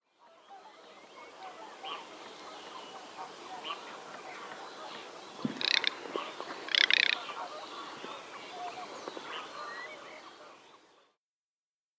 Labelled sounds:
Garganey (Spatula querquedula)
- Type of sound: call, song
- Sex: male
- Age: adult
- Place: Angarnsjöängen, Vallentuna Municipality, Stockholms län, Sweden
- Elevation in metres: 10
- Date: 2021-05-01 09:30
- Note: Adult male on breeding territory